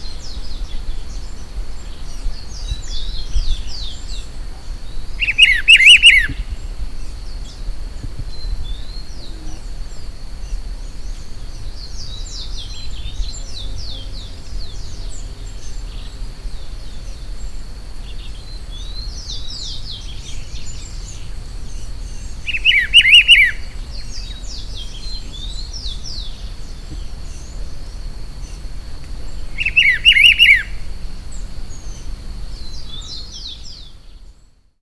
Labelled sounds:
Rufous-browed Peppershrike (Cyclarhis gujanensis)
- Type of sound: song